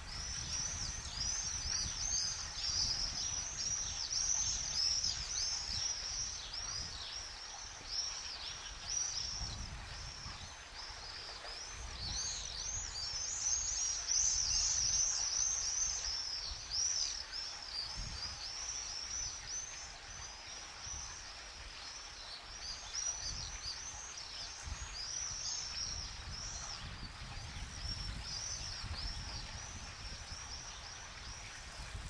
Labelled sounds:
Common Swift (Apus apus)
- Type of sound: flight call